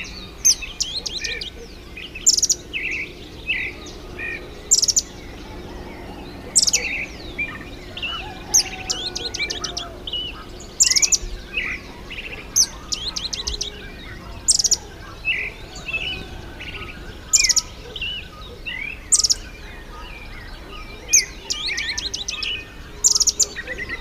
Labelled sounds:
White-bellied Tyrannulet (Serpophaga munda)
- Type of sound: dawn song